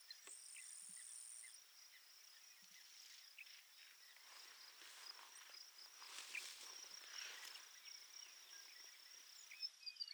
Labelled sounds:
Brewer's Sparrow (Spizella breweri)
- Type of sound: song